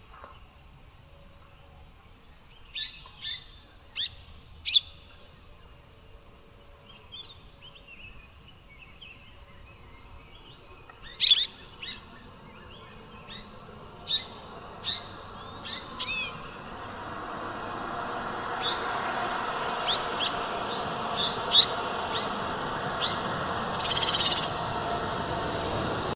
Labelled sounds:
Rufous-bellied Swallow (Cecropis badia)
- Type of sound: call